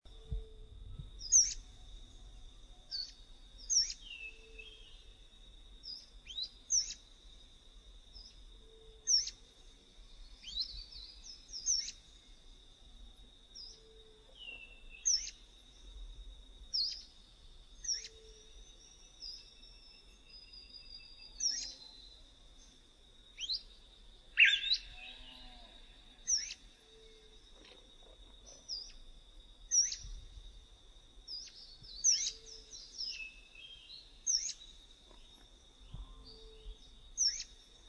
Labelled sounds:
Grey-bellied Spinetail (Synallaxis cinerascens)
- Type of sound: begging call, call
- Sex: female, male
- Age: juvenile
- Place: Monte San Pedro Mi, Itapúa Department, Paraguay
- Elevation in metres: 220
- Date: 2001-10-06 06:00
- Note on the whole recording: Calls of adult spinetails attending a begging fledgling